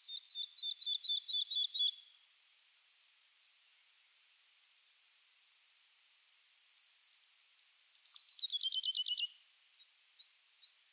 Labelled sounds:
Woodlark (Lullula arborea)